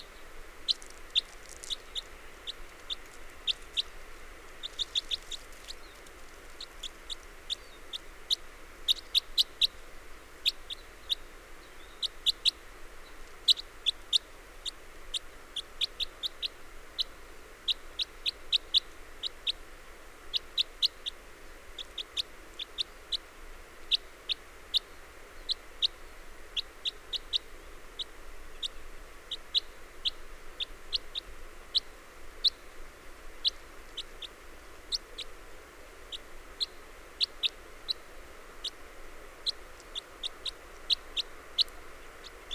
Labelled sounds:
Red Crossbill (Loxia curvirostra)